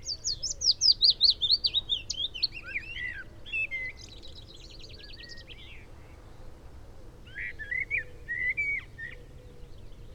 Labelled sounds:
Willow Warbler (Phylloscopus trochilus)
- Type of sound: song